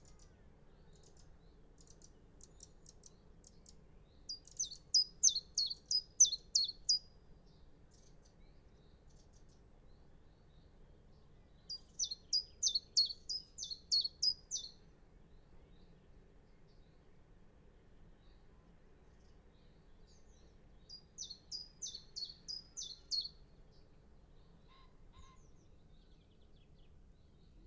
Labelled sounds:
Common Chiffchaff (Phylloscopus collybita)
- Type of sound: song